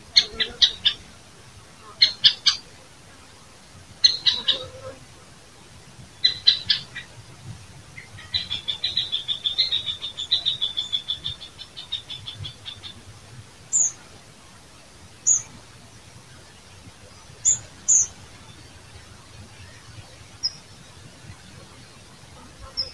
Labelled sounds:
Middle Spotted Woodpecker (Dendrocoptes medius)
- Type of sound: call